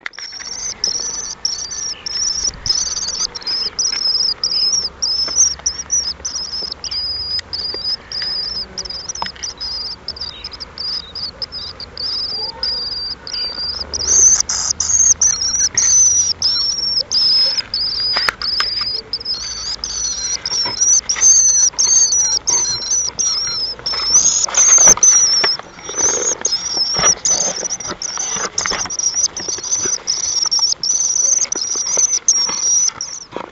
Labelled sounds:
Common Swift (Apus apus)
- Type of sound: call
- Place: Stemasy, Russian Federation
- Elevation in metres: 116
- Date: 2012-07-19